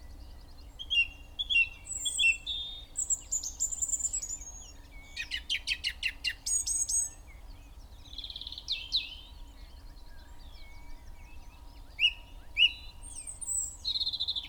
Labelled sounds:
Song Thrush (Turdus philomelos)
- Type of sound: song